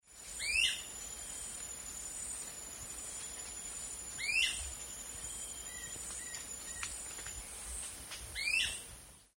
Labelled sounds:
Great Crested Flycatcher (Myiarchus crinitus)
- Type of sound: song
- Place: La Bodega, Nicaragua
- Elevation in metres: 0